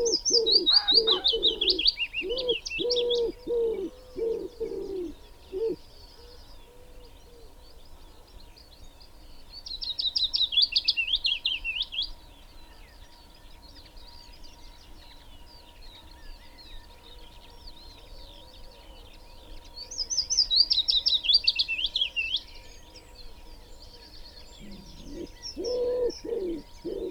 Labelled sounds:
Willow Warbler (Phylloscopus trochilus)
- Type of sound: song